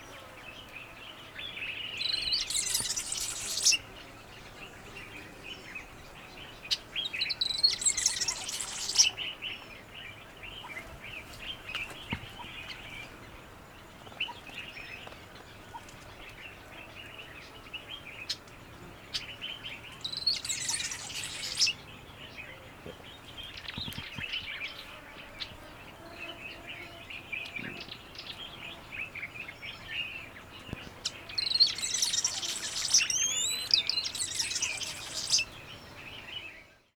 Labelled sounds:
Little Weaver (Ploceus luteolus)
- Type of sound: song